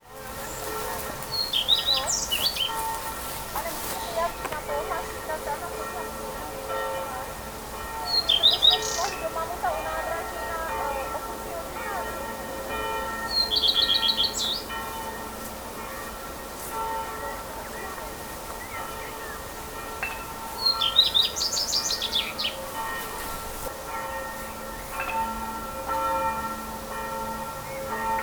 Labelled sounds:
Common Redstart (Phoenicurus phoenicurus)
- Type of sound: song
- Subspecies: phoenicurus
- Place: Brno, Brno-City District, South Moravian Region, Czech Republic
- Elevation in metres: 280
- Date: 2017-06-18 19:00